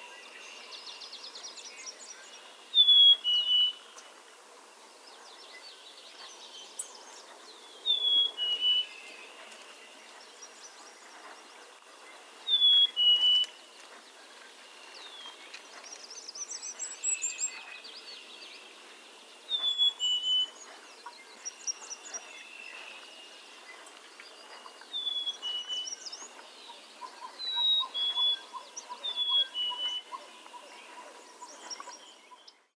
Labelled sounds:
Black-capped Chickadee (Poecile atricapillus)